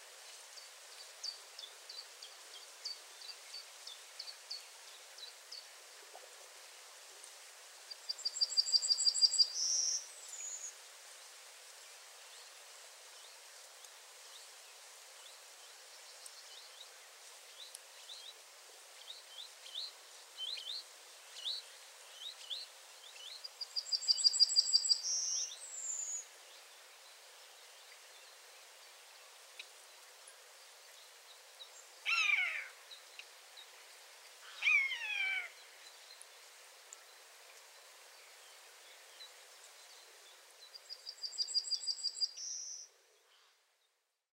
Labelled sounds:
Eurasian Jay (Garrulus glandarius)
- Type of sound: call